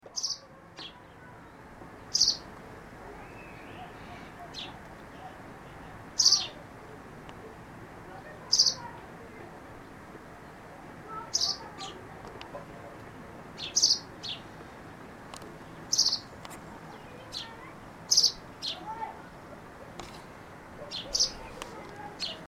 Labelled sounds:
Russet Sparrow (Passer cinnamomeus)
- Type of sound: call
- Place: Mukteshwar, India
- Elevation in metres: 2200
- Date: 2011-12-25 09:00